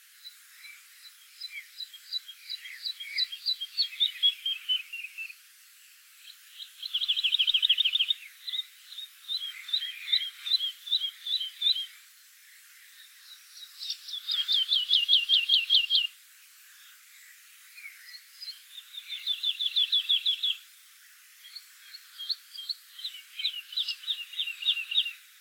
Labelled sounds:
Woodlark (Lullula arborea)
- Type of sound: song
- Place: Baarn, Baarn, Utrecht, Netherlands
- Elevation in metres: 0
- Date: 2011-06-25 12:00